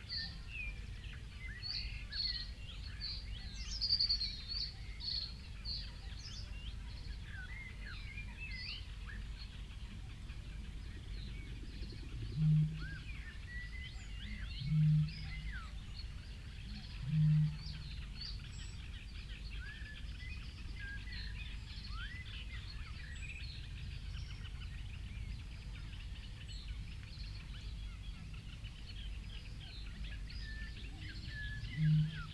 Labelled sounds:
Eurasian Bittern (Botaurus stellaris)
- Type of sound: song